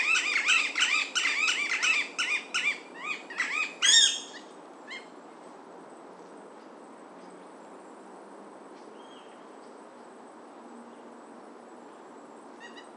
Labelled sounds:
Banded Woodpecker (Chrysophlegma miniaceum)
- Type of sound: call